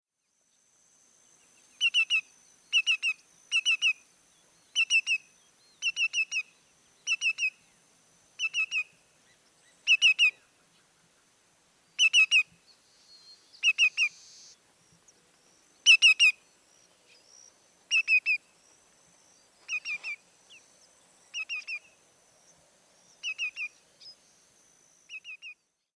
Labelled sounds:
Greater Yellowlegs (Tringa melanoleuca)
- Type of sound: flight call
- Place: Mana, rice fields, French Guiana
- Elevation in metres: 2
- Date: 2007-07-20